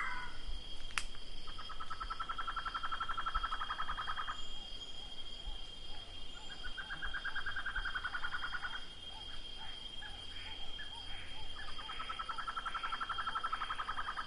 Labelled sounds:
Amazonian Antshrike (Thamnophilus amazonicus)
- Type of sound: song